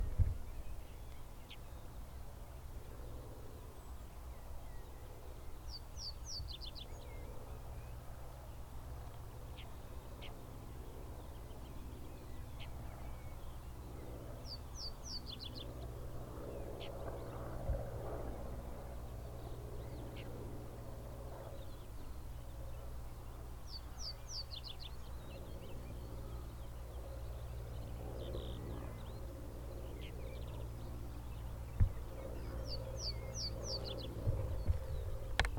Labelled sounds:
Common Reed Bunting (Emberiza schoeniclus)
- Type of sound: alarm call, short buzzing churr of two males - maybe territorial ca
- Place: Great Britain (near Southill), Central Bedfordshire, England, United Kingdom
- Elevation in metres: 40
- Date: 2020-04-27 12:00